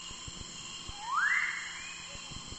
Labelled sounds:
Magnificent Riflebird (Ptiloris magnificus)
- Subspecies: magnificus
- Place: Dabra, Southern Mamberamo basin, Papua, Indonesia
- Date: 2000-09-14 06:50